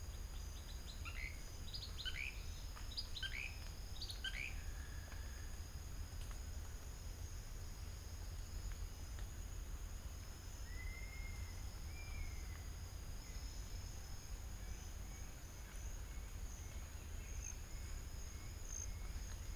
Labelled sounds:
Blue-crowned Manakin (Lepidothrix coronata)
- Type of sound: song
- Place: Pipeline Road, Soberania National Park, Panama
- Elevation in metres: 70
- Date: 2017-03-23 06:48
- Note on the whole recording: Male singing (0:00, 0:19, 0:52) on his lek. Another male zipped past me, calling, at 0:37